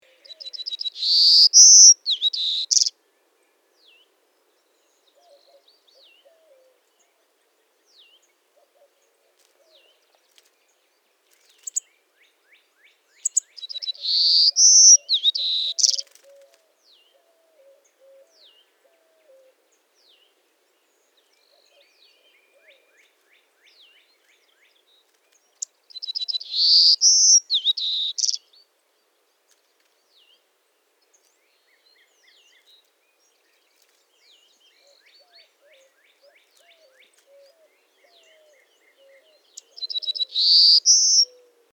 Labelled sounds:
Golden-cheeked Warbler (Setophaga chrysoparia)
- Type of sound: song
- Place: near Rocksprings, Edwards Co., Texas, United States
- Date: 2009-05-29 15:00
- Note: 'Type B' song